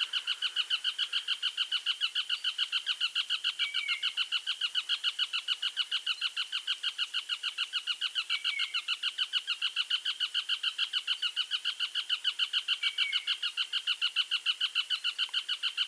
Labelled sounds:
Diademed Tapaculo (Scytalopus schulenbergi)
- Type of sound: song